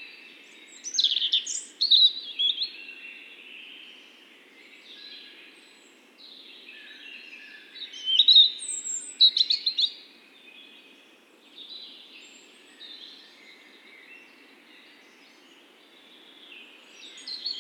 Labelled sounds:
European Robin (Erithacus rubecula)
- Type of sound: song